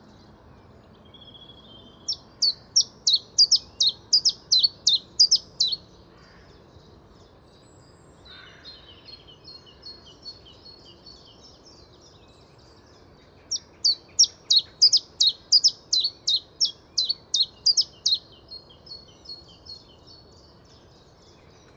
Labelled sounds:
Common Chiffchaff (Phylloscopus collybita)
- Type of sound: song